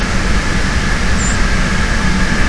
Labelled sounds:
White-throated Sparrow (Zonotrichia albicollis)
- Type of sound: flight call
- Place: Trempealeau, Wisconsin flight call recording station, United States
- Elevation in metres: 204
- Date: 2010-04-15 00:51
- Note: Nocturnal flight call recorded using automated flower pot microphone with Knowles mic element. Dense urban residential habitat